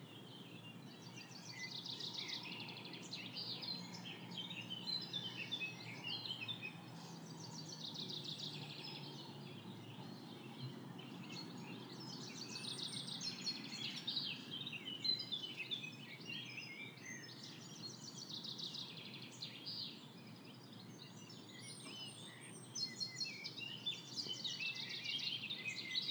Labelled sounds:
Eurasian Blackcap (Sylvia atricapilla)